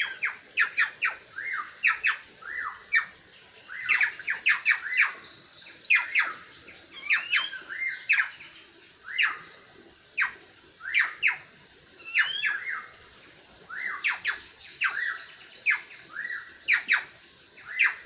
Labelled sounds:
Black-chested Jay (Cyanocorax affinis)